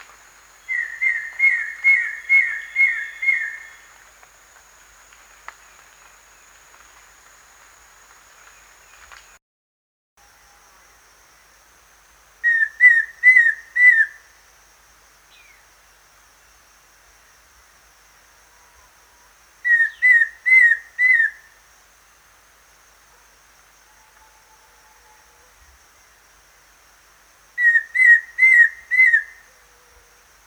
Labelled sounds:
White-shouldered Antbird (Percnostola melanoceps)
- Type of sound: song